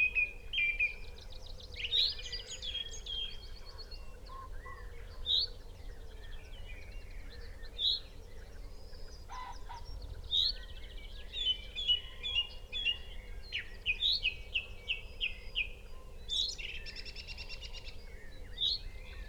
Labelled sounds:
Song Thrush (Turdus philomelos)
- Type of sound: song